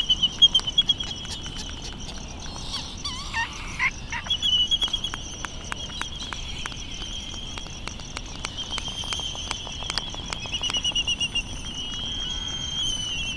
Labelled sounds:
Laysan Albatross (Phoebastria immutabilis)